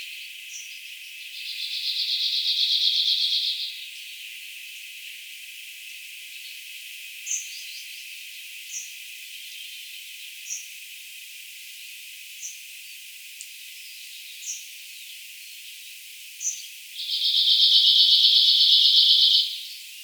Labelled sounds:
Arctic Warbler (Phylloscopus borealis)
- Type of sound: song